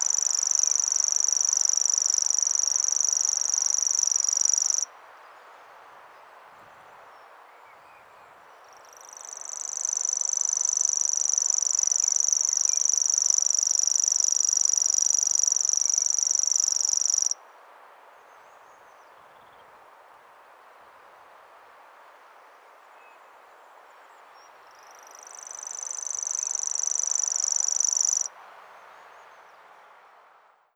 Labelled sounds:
Common Grasshopper Warbler (Locustella naevia)
- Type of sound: song